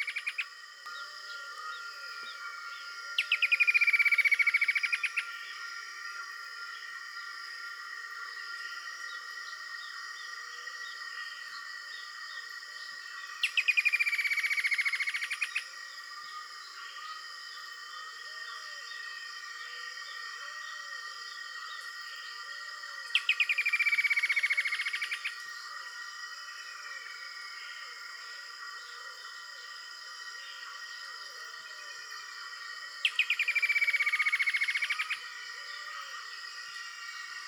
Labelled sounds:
Straight-billed Woodcreeper (Dendroplex picus)
- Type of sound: song
- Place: Guayaramerin, Vaca Diez, Beni Department, Bolivia
- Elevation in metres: 130
- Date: 2023-09-05 06:00
- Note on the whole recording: This is a strange we only encounter with birds along the Mamoré. We had similar songs at Chuchini and Balivian in December 2022